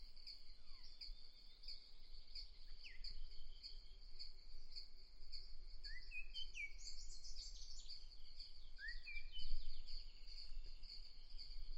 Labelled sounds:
Lesser Vasa Parrot (Coracopsis nigra)
- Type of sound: flight call
- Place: Ranomafana National Park, Vohiparara, Madagascar
- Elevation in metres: 1200
- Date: 2016-12-01 09:30
- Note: Identify by Jean Claude Rakotonirina; very melodious and calling during flight